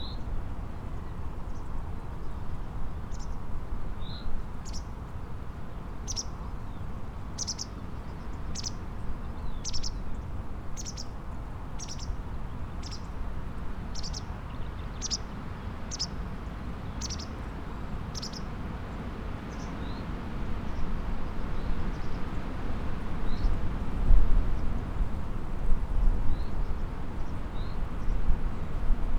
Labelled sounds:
White Wagtail (Motacilla alba)
- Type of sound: call, flight call
- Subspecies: yarrellii
- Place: Great Britain (near West Heslerton), North Yorkshire, England, United Kingdom
- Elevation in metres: 160
- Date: 2019-03-20 06:49